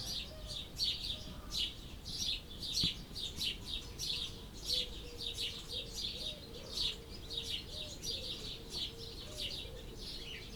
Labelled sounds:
Barn Swallow (Hirundo rustica)
- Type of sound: call